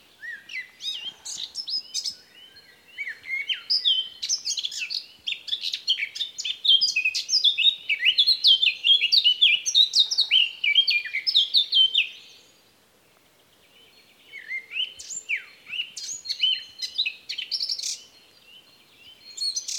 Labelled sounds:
Eurasian Blackcap (Sylvia atricapilla)
- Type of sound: song
- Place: Kalmthout, Antwerpen, Vlaanderen, Belgium
- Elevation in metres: 20
- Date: 2020-05-12 00:00